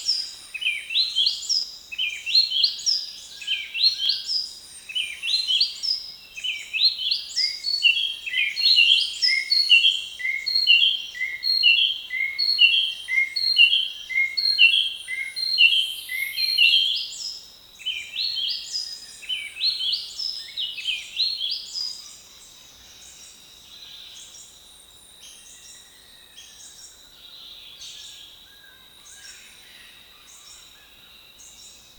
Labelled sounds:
Grey-breasted Wood Wren (Henicorhina leucophrys)
- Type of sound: song